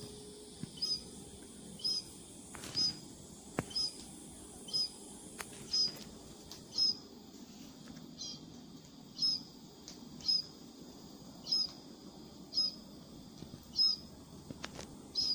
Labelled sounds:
Glossy Black Cockatoo (Calyptorhynchus lathami)
- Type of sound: begging call